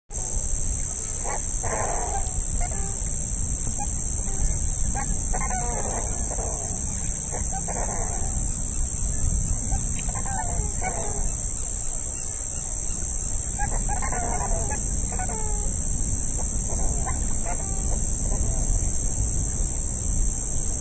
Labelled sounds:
Coscoroba Swan (Coscoroba coscoroba)
- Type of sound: song
- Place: Laguna de Castillos, Rocha Department, Uruguay
- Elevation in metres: 0
- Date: 2016-01-20 09:00